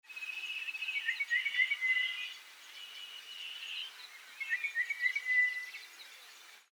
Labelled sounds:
Orange-breasted Bushshrike (Chlorophoneus sulfureopectus)
- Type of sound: song
- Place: Lake Mburo National Park, Kiruhura, Western Region, Uganda
- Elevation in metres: 1300
- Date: 2015-02-22 16:02